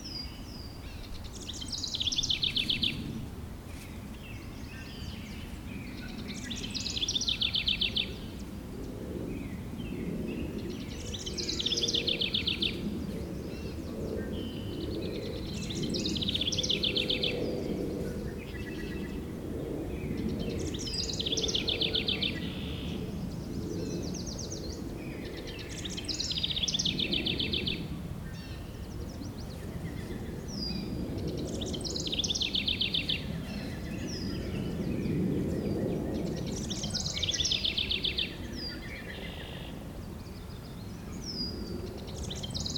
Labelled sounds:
House Wren (Troglodytes aedon)
- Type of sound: song